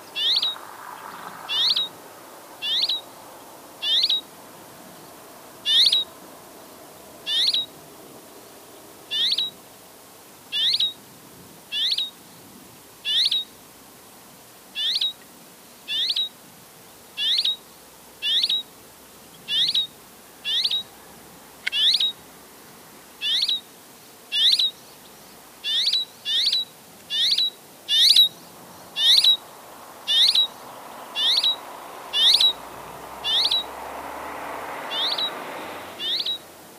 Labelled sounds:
Rock Sparrow (Petronia petronia)
- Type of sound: song